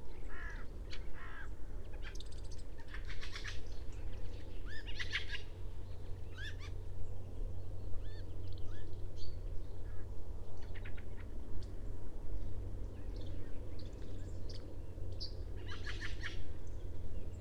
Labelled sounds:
Fieldfare (Turdus pilaris)